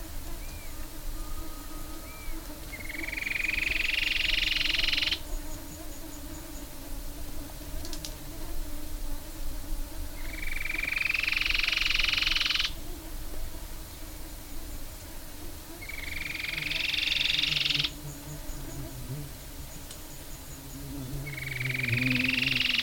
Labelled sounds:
Cherrie's Antwren (Myrmotherula cherriei)